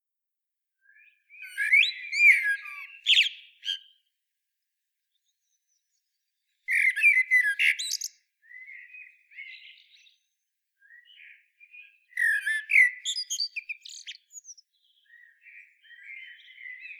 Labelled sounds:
Common Blackbird (Turdus merula)
- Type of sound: song
- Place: Essen-Werden, Ruhrgebiet, Nordrhein-Westfalen, Germany
- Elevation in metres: 110
- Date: 2017-03-11 05:13